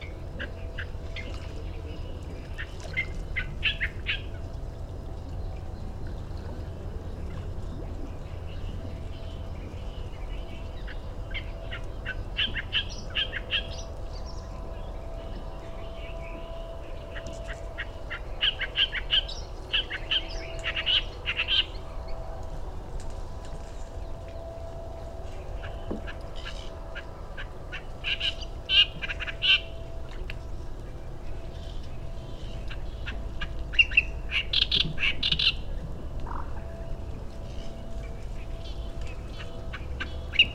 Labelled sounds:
Clamorous Reed Warbler (Acrocephalus stentoreus)
- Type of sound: song